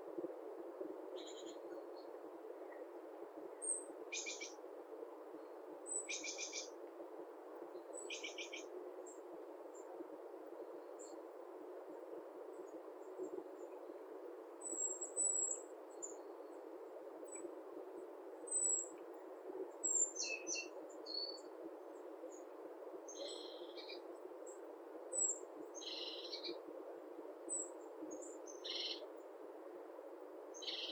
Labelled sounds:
Great Tit (Parus major)